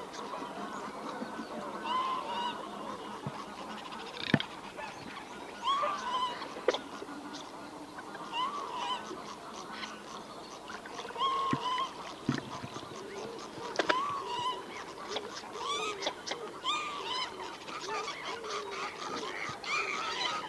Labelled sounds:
Northern Shoveler (Spatula clypeata)